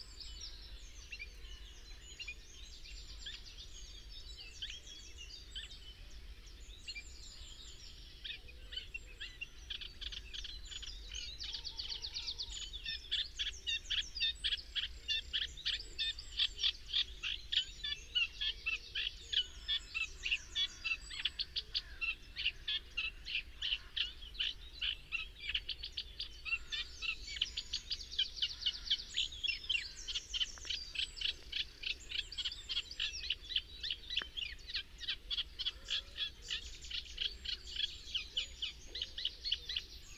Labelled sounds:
Eurasian Reed Warbler (Acrocephalus scirpaceus)
- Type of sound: song